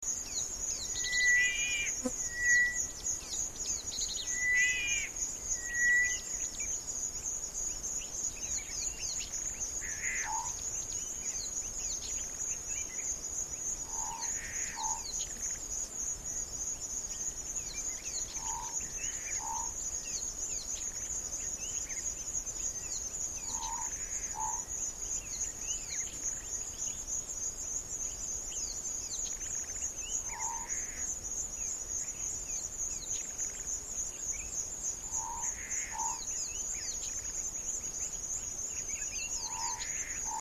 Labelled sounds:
Tropical Boubou (Laniarius major)
- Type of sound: call
- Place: Brindavan River Camp, Zambezi River, Zambia
- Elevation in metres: 368
- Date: 2009-11-28 07:30